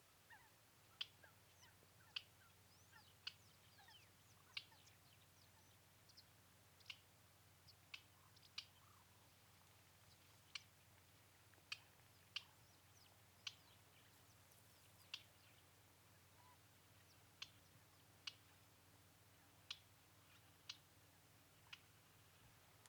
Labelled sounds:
Clamorous Reed Warbler (Acrocephalus stentoreus)
- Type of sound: call
- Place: Sakaka, Sakaka, Al Jowf, Saudi Arabia
- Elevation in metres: 550
- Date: 2021-11-12 08:00
- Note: Subspecies at this location unknown. Perhaps the nominate or perhaps levantinus?